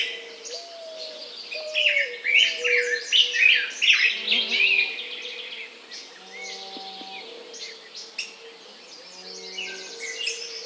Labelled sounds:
Baltimore Oriole (Icterus galbula)
- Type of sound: song
- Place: Porcupine Creek, 6 km E of St. Marie, Valley County, Montana, United States
- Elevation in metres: 750
- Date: 2015-06-17